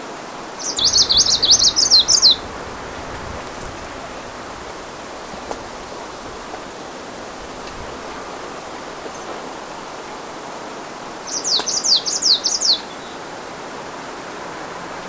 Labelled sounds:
Greenish Warbler (Phylloscopus trochiloides)
- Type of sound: song
- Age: adult
- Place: Wolong National Park, Sichuan, China
- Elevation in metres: 1900
- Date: 2016-06-07 11:00